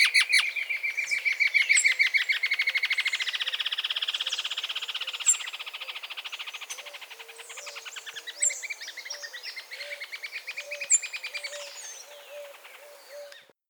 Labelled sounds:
Straight-billed Woodcreeper (Dendroplex picus)
- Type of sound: song